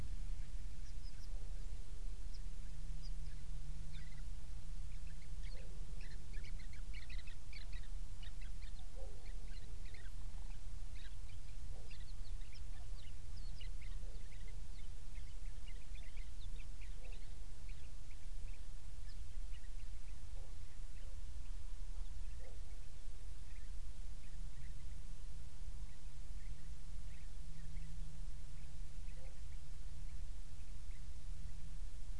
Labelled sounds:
Chestnut-collared Longspur (Calcarius ornatus)
- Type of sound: flight call
- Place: Sonoita, Santa Cruz County, Arizona, United States
- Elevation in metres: 1400
- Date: 2019-02-18 07:00
- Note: Flight calls of flocks coming into Baird's Sparrow Tank on Las Cienegas NCA captured by remote sound recorder